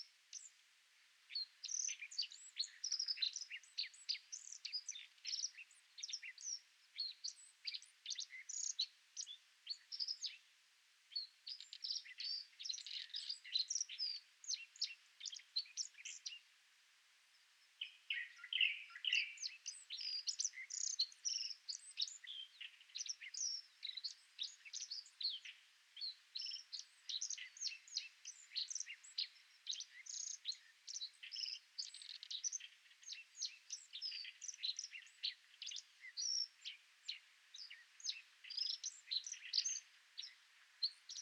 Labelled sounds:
Black-faced Bunting (Emberiza spodocephala)
- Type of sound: song